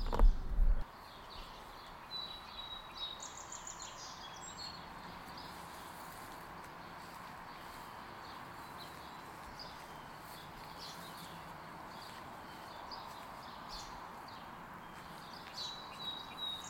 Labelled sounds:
Song Sparrow (Melospiza melodia)
- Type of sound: song